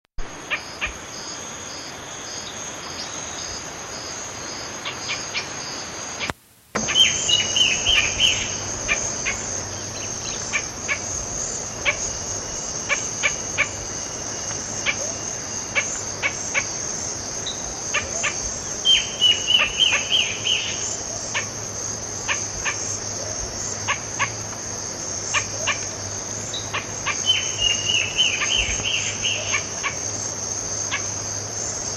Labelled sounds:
Cabanis's Spinetail (Synallaxis cabanisi)
- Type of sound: call
- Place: Pantiacolla Lodge, Manu, Madre de Dios, Peru
- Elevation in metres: 400
- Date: 2003-09-29
- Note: ID of Hypocnemis in background based on location WPV